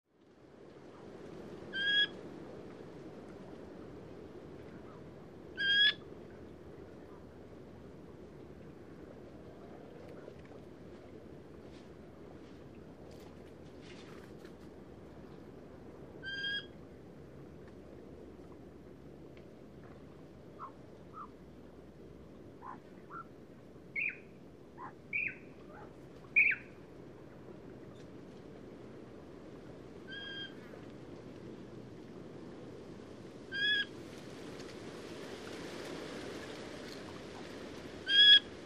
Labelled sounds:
Singing Honeyeater (Gavicalis virescens)
- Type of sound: call
- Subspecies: forresti
- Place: Mangrove Bay, Cape Range National Park, Exmouth, Australia
- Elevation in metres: 1
- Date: 2012-05-19 11:31
- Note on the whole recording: Recording equipment: Telinga Pro 7 Stereo Dat mic, sound devices 702